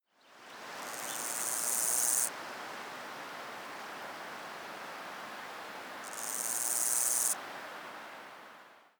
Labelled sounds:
Omocestus raymondi
- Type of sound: calling song
- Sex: male
- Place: Rochefort-Samson, Drôme, Rhône-Alpes, France
- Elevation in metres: 500
- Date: 2015-06-20 13:30